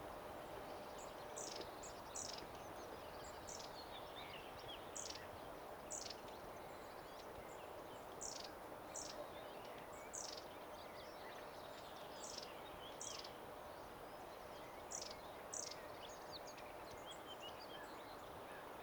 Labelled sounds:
Long-tailed Tit (Aegithalos caudatus)
- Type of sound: call
- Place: Kraków, Kraków, Małopolskie, Poland
- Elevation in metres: 200
- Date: 2022-04-26 15:30